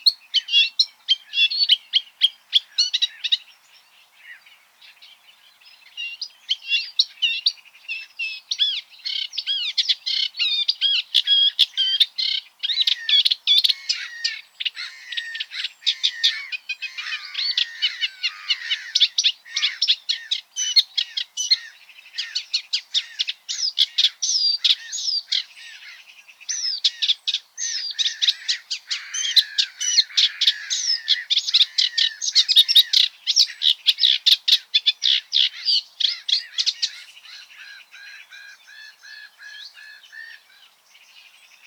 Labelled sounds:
Eurasian Reed Warbler (Acrocephalus scirpaceus)
- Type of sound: song